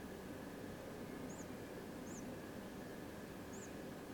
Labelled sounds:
Hawfinch (Coccothraustes coccothraustes)
- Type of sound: flight call
- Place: Arrondissement de Lyon (near Champagne-au-Mont-d'Or), Rhône, Auvergne-Rhône-Alpes, France
- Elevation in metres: 280
- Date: 2023-11-11 08:00